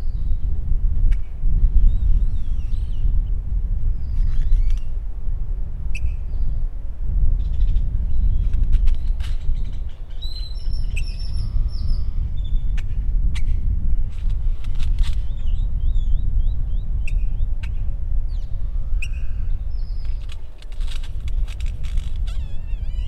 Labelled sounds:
Great-tailed Grackle (Quiscalus mexicanus)